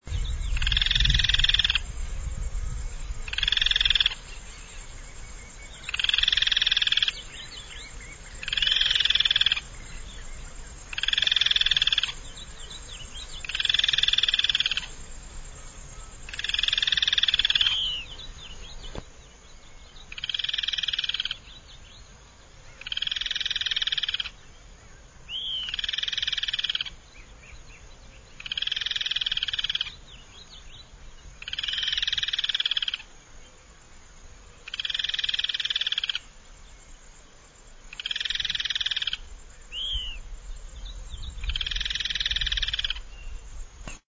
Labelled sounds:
Yellow-chinned Spinetail (Certhiaxis cinnamomeus)
- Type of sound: song
- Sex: female, male
- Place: Yacuma, Beni Department, Bolivia
- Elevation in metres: 190
- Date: 1998-10-04 07:00
- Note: Calls or songs of a pair of spinetails. Marsh vegetation along a channel